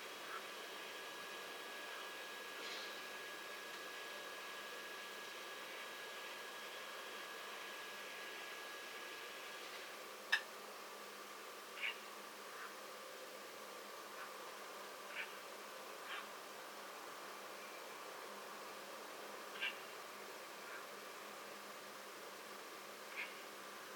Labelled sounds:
Purple Heron (Ardea purpurea)
- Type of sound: nocturnal flight call